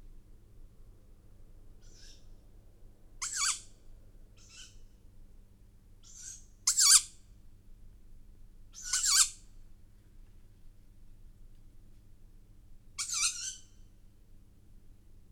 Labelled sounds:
Tawny Owl (Strix aluco)
- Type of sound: call